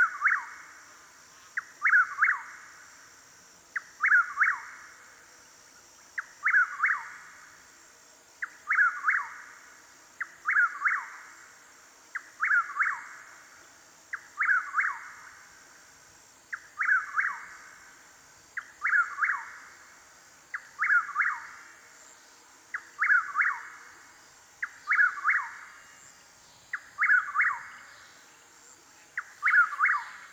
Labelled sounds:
Chuck-will's-widow (Antrostomus carolinensis)
- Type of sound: song